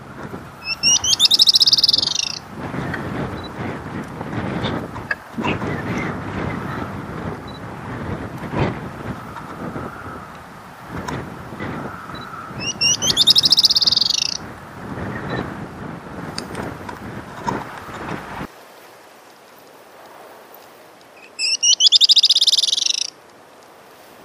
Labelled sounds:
Hudson's Canastero (Asthenes hudsoni)
- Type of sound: song
- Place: Rio Grande, Rio Grande do Sul, Brazil
- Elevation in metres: 10
- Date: 2021-11-12 14:03